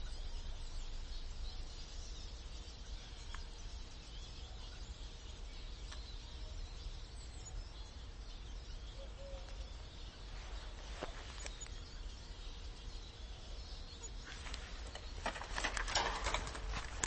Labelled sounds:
Eurasian Siskin (Spinus spinus)
- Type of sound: alarm call, call, song
- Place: Gmina Kęty (near Kęty), Powiat oświęcimski, Małopolskie, Poland
- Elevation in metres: 280
- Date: 2021-02-12 14:07
- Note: more than 30 birds in large flock